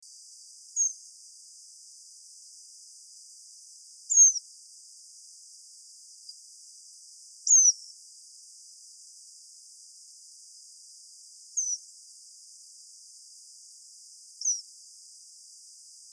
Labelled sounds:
Red-throated Pipit (Anthus cervinus)
- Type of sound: flight call
- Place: Lommel, Limburg, Vlaams Gewest, Belgium
- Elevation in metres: 40
- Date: 2016-09-28 10:00
- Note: Trektelpost Kristallijn Maatheide